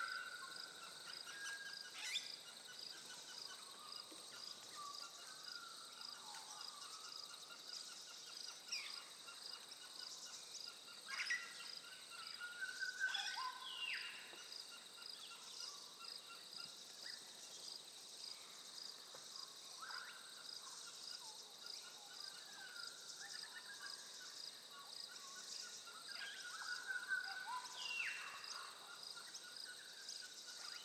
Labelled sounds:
Pacific Koel (Eudynamys orientalis)
- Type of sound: call, song
- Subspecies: cyanocephalus
- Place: Koombooloomba, Tablelands Regional, Queensland, Australia
- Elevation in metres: 700
- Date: 2020-01-19 07:30